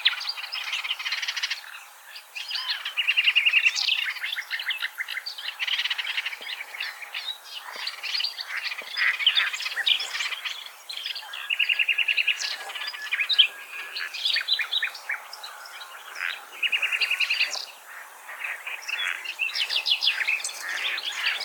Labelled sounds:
Melodious Warbler (Hippolais polyglotta)